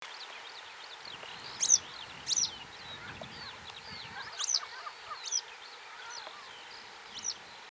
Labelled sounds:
Western Yellow Wagtail (Motacilla flava)
- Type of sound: call
- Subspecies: feldegg
- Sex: female
- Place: Madatapa Lake, Georgia
- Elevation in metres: 2100
- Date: 2013-05-13 10:30